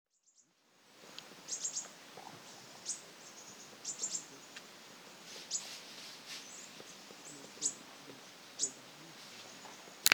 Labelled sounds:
Mrs. Gould's Sunbird (Aethopyga gouldiae)
- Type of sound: call
- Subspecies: isolata
- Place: Sangsabi, Imphal East, Manipur, India
- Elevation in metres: 800
- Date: 2021-02-20 14:48